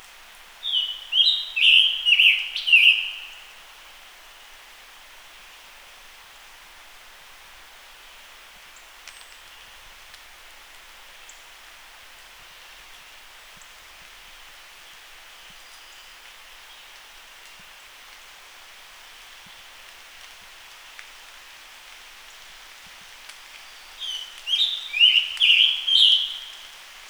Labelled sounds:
Scarlet Tanager (Piranga olivacea)
- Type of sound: song
- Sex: male
- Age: adult
- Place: Hillsborough, Orange County, North Carolina, United States
- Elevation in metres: 180
- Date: 2023-04-23 12:30
- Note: Filter applied to under 2khz. Calling from mid-story, tulip poplar. Actively moving